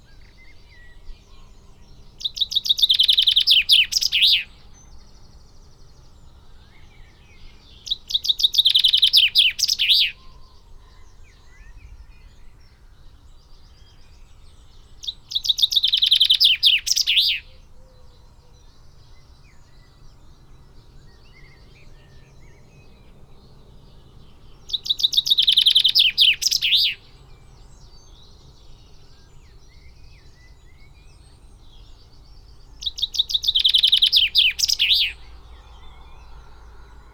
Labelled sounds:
Common Chaffinch (Fringilla coelebs)
- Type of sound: song